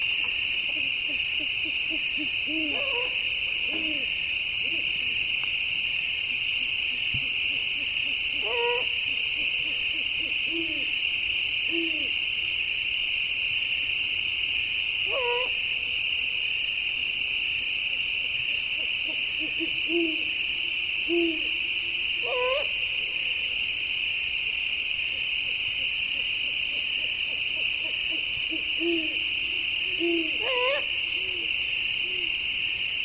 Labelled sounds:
Great Horned Owl (Bubo virginianus)
- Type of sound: call
- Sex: female, male
- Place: Windy Gap, San Gabriel Mountains, Los Angeles County, California, United States
- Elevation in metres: 1600
- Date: 2015-09-30 22:38
- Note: Recorded in a semi-open area that burned extensively in 2009. Equipment: Olympus LS-10S, a Telinga 22 inch dish, and a Sennheiser ME62 microphone. Modifications to the file: cropped